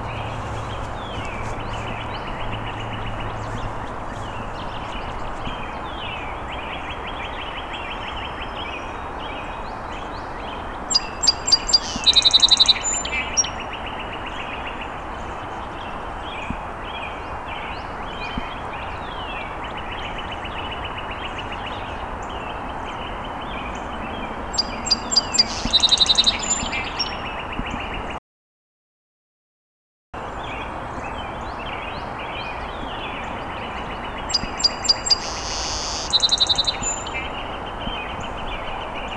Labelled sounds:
Song Sparrow (Melospiza melodia)
- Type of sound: song